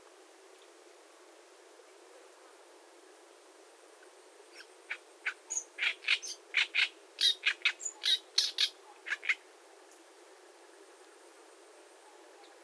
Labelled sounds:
Oriental Reed Warbler (Acrocephalus orientalis)
- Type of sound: song